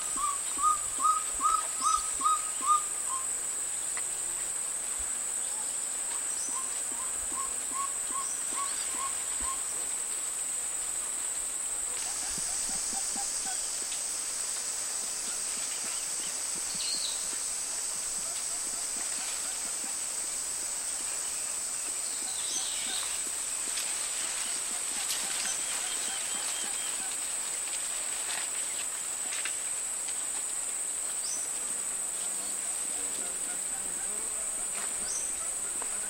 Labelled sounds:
Pale-vented Bush-hen (Amaurornis moluccana)
- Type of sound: call
- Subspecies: moluccana
- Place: Weda, Central Halmahera, North Maluku, Indonesia
- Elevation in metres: 200
- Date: 2013-09-16 10:00